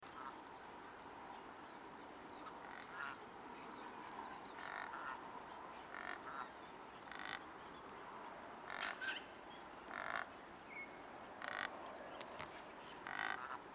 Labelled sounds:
Cape Barren Goose (Cereopsis novaehollandiae)
- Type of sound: call
- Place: Phillip Island, Victoria, Australia
- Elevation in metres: 20
- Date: 2013-01-23 09:00
- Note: The calls were from a pair of birds beside a wetland